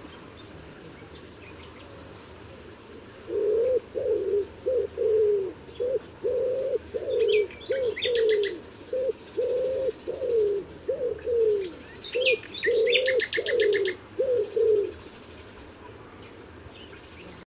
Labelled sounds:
Common Wood Pigeon (Columba palumbus)
- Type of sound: song